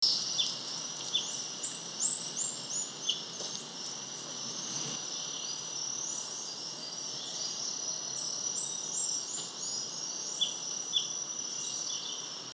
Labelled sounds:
Golden-spangled Piculet (Picumnus exilis)
- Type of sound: song
- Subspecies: pernambucensis
- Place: PE-035 (near Itapissuma), Itapissuma, Pernambuco, Brazil
- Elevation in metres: 10
- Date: 2020-10-16 06:30